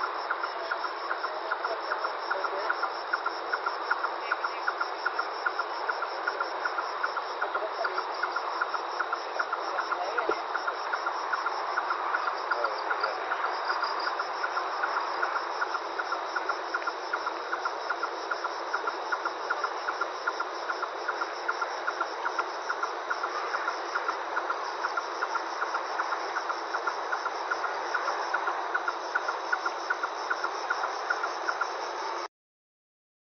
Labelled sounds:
Red-necked Nightjar (Caprimulgus ruficollis)
- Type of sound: song